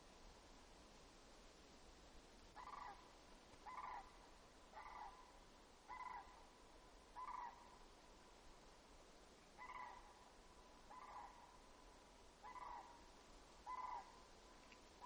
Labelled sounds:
Sandhill Crane (Antigone canadensis)
- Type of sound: call